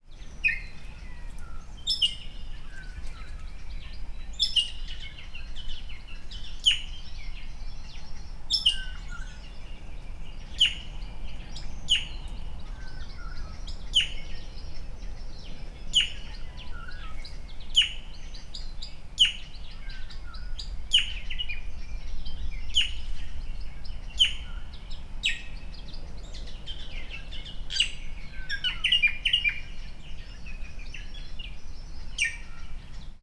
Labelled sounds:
Crescent Honeyeater (Phylidonyris pyrrhopterus)
- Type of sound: call
- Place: Deep Creek, District Council of Yankalilla, South Australia, Australia
- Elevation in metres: 180
- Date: 2019-07-28 06:00